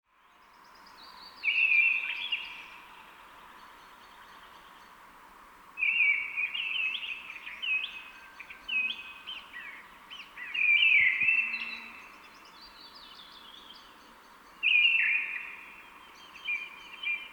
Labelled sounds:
Mistle Thrush (Turdus viscivorus)
- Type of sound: song
- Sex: male
- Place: Gmina Chorzele (near Chorzele), Przasnysz County, Masovian Voivodeship, Poland
- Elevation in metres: 130
- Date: 2014-05-19 06:30